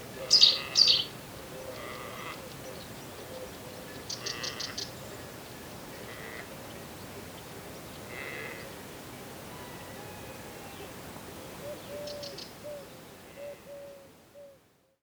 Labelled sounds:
Glossy Ibis (Plegadis falcinellus)
- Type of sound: flight call